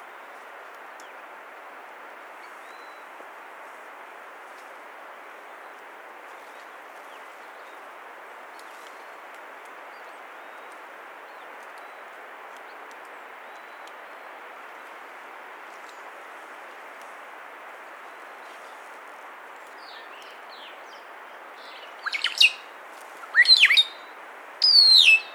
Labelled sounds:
Scrub Blackbird (Dives warczewiczi)
- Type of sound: song